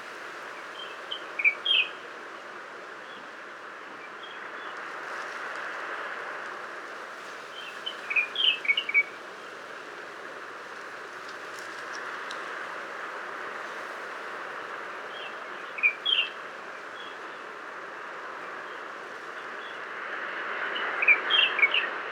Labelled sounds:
Light-vented Bulbul (Pycnonotus sinensis)